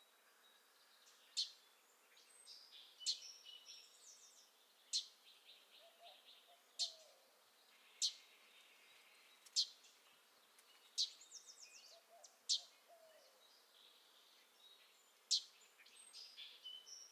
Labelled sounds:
Common Yellowthroat (Geothlypis trichas)